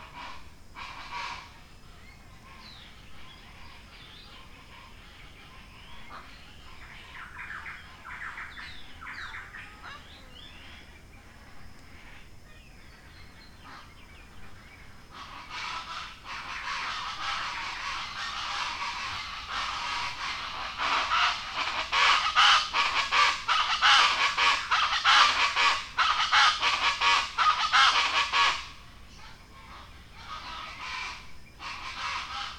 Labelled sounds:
Chaco Chachalaca (Ortalis canicollis)
- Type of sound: call